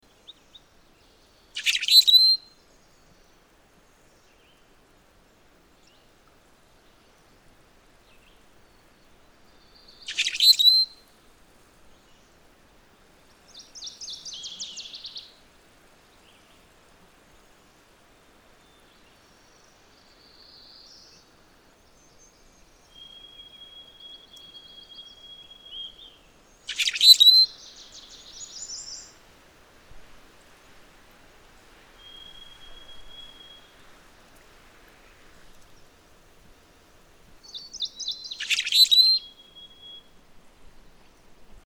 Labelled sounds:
Rusty Blackbird (Euphagus carolinus)
- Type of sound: song
- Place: Isie Lake, Aroostook Co., Maine, United States
- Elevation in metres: 350
- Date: 2011-05-30 11:00
- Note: in response to playback; song from a male bird in a small wetland on a small pond